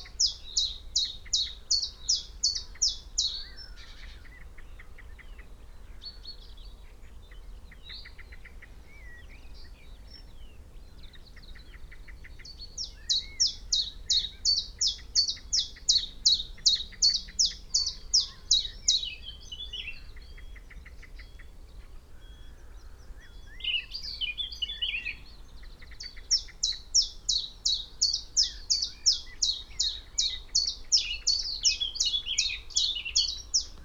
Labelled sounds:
Common Chiffchaff (Phylloscopus collybita)
- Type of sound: song